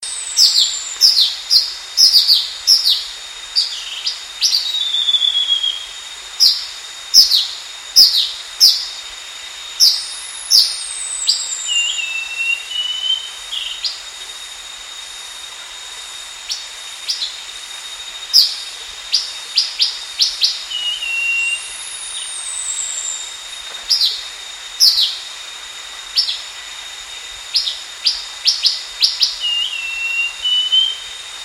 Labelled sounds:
Scaly-crowned Babbler (Malacopteron cinereum)
- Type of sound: call
- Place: Trail to Krung Ching Waterfall, Khao Luang National Park, Thailand
- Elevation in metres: 30
- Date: 2016-02-27 09:30